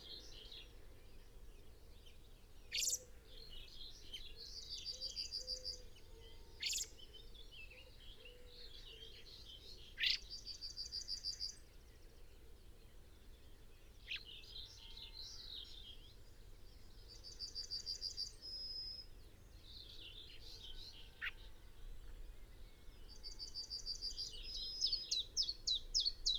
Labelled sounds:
Common Blackbird (Turdus merula)
- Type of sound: begging call, call
- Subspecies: merula
- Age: juvenile
- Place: Ryedale District (near Helperthorpe), North Yorkshire, England, United Kingdom
- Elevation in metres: 80
- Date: 2022-05-31 06:41